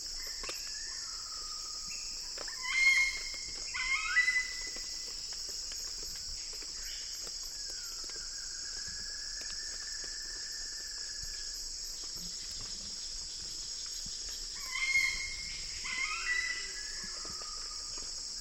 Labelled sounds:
Dusky Megapode (Megapodius freycinet)
- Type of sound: call
- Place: Kota Waisai, Kabupaten Raja Ampat, Papua Barat, Indonesia
- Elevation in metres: 30
- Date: 2017-09-06 07:00